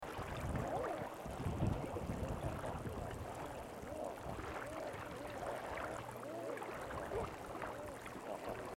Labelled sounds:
Common Eider (Somateria mollissima)
- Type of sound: call
- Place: Aberdeenshire, Scotland, United Kingdom
- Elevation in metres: 0
- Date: 2011-06-04 10:30